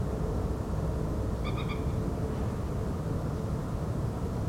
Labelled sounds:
Common Moorhen (Gallinula chloropus)
- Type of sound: flight call
- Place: tuin Guus, Laplacestraat Amsterdam, Netherlands
- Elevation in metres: 0
- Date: 2019-04-02 05:12